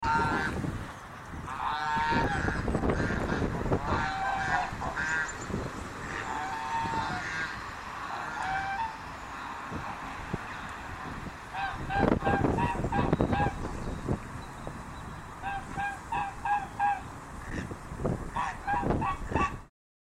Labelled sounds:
Swan Goose (Anser cygnoides)
- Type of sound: call
- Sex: female, male
- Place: Genneper Parken, Eindhoven, Noord-Brabant, Netherlands
- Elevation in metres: 20
- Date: 2020-03-15 10:38